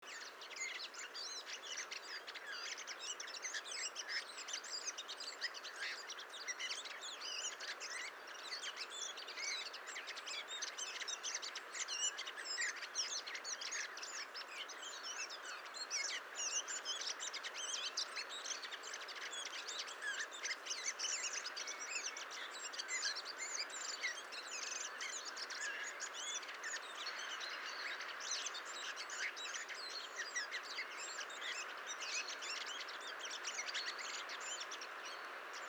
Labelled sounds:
Redwing (Turdus iliacus)
- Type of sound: song
- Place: Valdrôme, Drome, Rhone-Alpes, France
- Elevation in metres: 1400
- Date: 2013-11-03 09:30